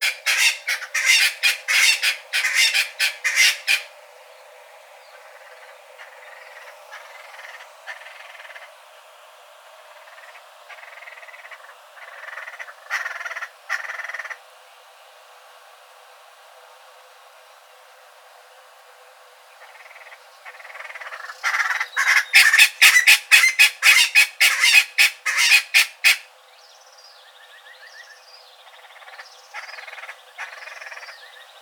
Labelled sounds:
Scaly Spurfowl (Pternistis squamatus)
- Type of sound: call
- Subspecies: schuetti
- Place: The Ark, Aberdare Salient, Nyeri County, Kenya
- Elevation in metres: 2300
- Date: 2024-04-03 07:16